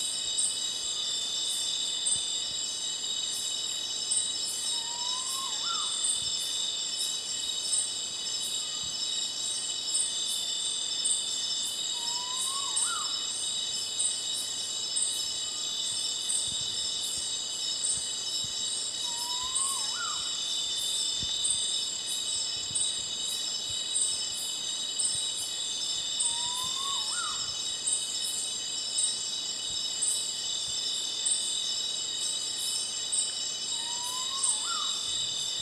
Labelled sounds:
Gould's Frogmouth (Batrachostomus stellatus)
- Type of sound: song